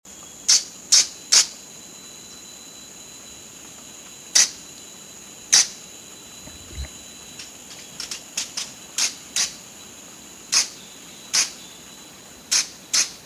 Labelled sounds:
Wedge-billed Woodcreeper (Glyphorynchus spirurus)